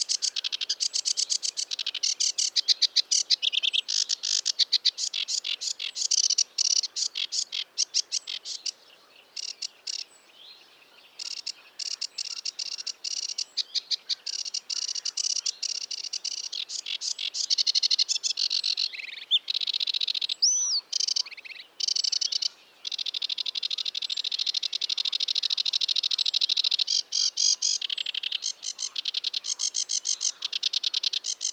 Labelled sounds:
Sedge Warbler (Acrocephalus schoenobaenus)
- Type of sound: song